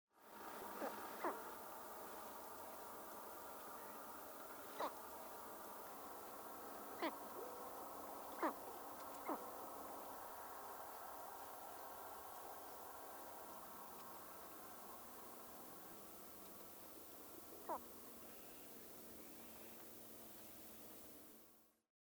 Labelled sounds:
Sharp-tailed Grouse (Tympanuchus phasianellus)
- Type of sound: call
- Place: Sax-Zim Bog, grassland area, St. Louis County, Minnesota, United States
- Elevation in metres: 400
- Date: 2014-10-15 09:17
- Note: calls from eight birds foraging in grass, last interval greatly shortened